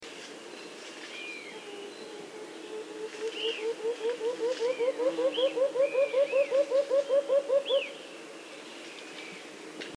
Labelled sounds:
Chestnut-throated Huet-huet (Pteroptochos castaneus)
- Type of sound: song
- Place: Lago Colbun, VII Region, Chile
- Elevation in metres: 0
- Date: 2010-02-03
- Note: natural vocalization, off focus